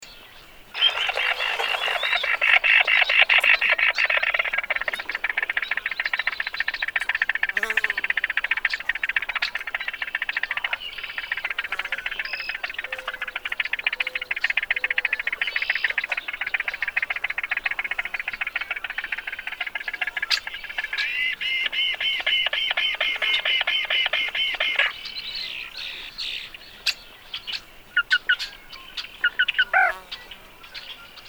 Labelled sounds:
Black Rail (Laterallus jamaicensis)
- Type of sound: call
- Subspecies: jamaicensis
- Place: Fort Lyon Marshes, Bent Co., Colorado, United States
- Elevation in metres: 1170
- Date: 2012-04-23 15:30
- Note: calls in response to playback. The bird was seen shortly after this recording was made, and responded especially strongly to the calls at 21s on this cut